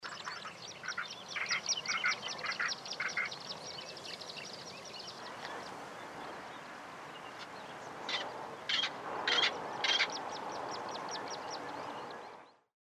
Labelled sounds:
Southern Black Korhaan (Afrotis afra)
- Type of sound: call
- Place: West Coast NP, Langebaan, Western Cape, South Africa
- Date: 2017-09-24 17:00